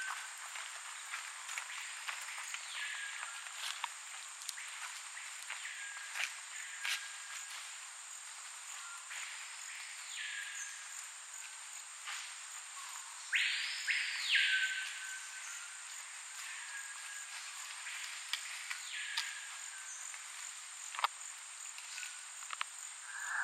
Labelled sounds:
Capuchinbird (Perissocephalus tricolor)
- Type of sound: call